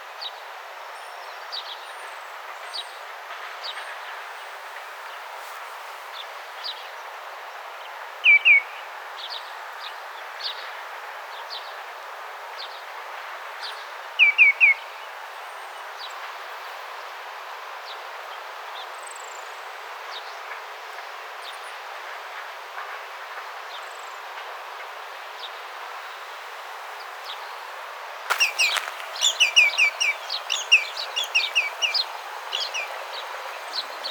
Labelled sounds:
Common Greenshank (Tringa nebularia)